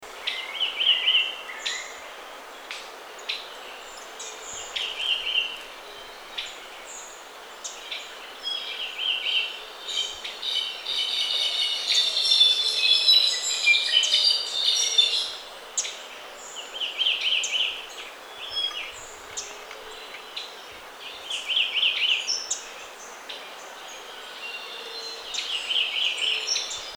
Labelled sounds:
Golden Vireo (Vireo hypochryseus)
- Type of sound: song
- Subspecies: hypochryseus
- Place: Sierra de Miahuatlán--La Soledad, Oaxaca, Mexico
- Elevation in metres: 1050
- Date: 2015-03-26 09:05